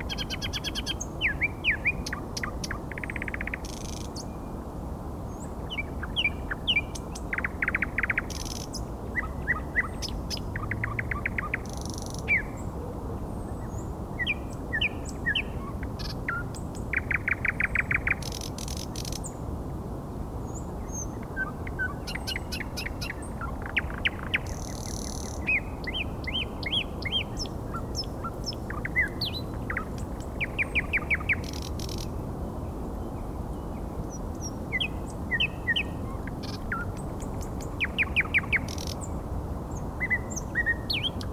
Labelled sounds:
Thrush Nightingale (Luscinia luscinia)
- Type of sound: song